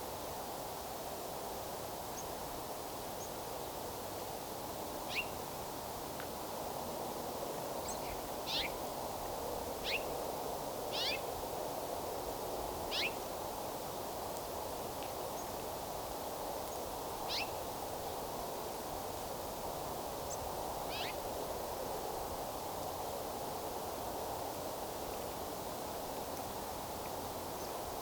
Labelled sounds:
House Finch (Haemorhous mexicanus)
- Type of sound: call
- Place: Forest Vale Cementery, Helena, Lewis and Clark County, Montana, United States
- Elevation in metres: 1100
- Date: 2017-03-10 14:15